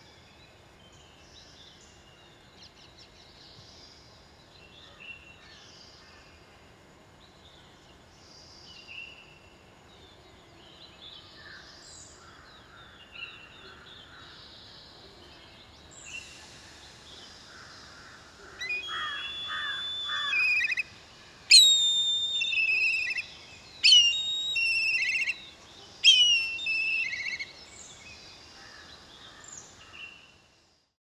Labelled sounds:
Black Kite (Milvus migrans)
- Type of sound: call